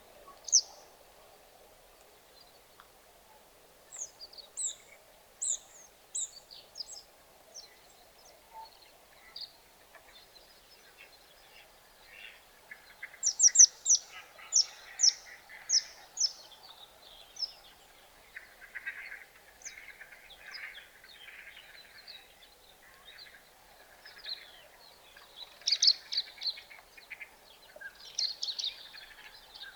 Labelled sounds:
Buff-bellied Pipit (Anthus rubescens)
- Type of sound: call, flight call
- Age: adult
- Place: Farm, Fengxian, Shang Hai Shi, China
- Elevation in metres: 0
- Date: 2024-02-24 09:40